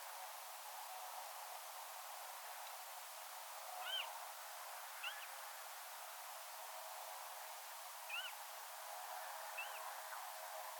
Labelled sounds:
Western Marsh Harrier (Circus aeruginosus)
- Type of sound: flight call